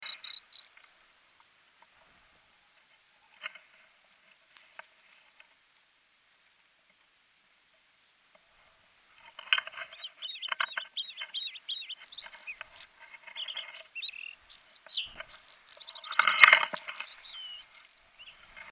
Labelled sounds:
Bluethroat (Luscinia svecica)
- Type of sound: song
- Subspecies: svecica
- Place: Mile 37 Ridge, Teller Highway, Nome Census Area, Alaska, United States
- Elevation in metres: 300
- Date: 2015-06-03 12:34